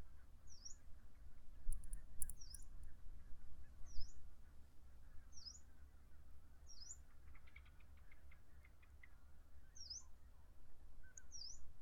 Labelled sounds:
Yellow-browed Warbler (Phylloscopus inornatus)
- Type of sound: call